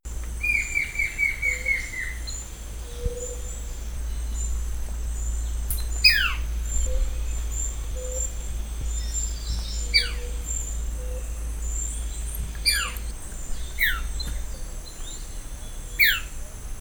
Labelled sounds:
Cocoa Woodcreeper (Xiphorhynchus susurrans)
- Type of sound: song
- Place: San Francisco Nature Reserve, Torti, Panama
- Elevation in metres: 320
- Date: 2017-06-07 07:20